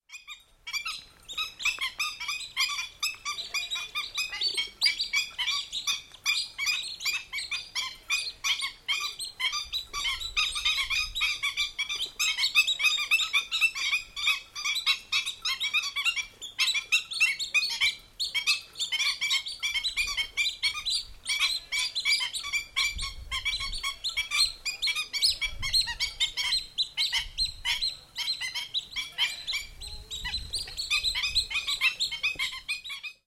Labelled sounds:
Black-winged Stilt (Himantopus himantopus)
- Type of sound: call, flight call
- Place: Khilchipur, Sawai Madhopur, Rajasthan, India
- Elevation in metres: 260
- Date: 2016-12-18 12:30
- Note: 10 birds utilising small pool in farmland; calling when approached closely and flying around